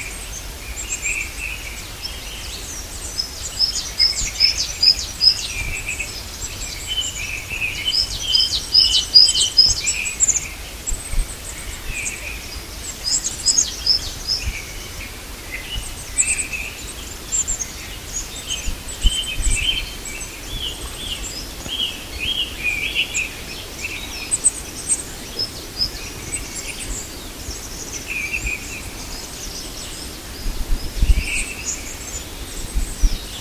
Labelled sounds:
Coal Tit (Periparus ater)
- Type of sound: song